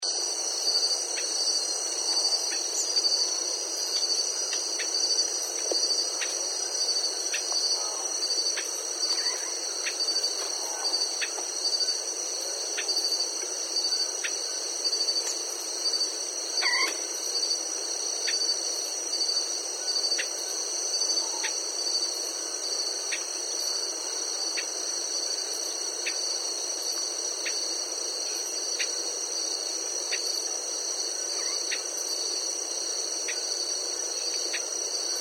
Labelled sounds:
Red-shouldered Tanager (Tachyphonus phoenicius)
- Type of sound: call
- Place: Pousada Rio Azul, PA, Brazil
- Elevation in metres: 220
- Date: 2008-07-14 17:45
- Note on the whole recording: Calls from a male, seen